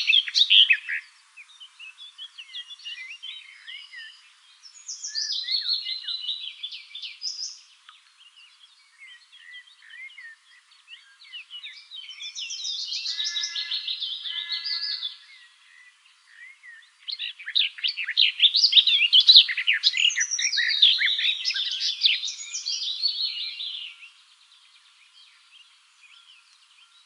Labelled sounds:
Garden Warbler (Sylvia borin)
- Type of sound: song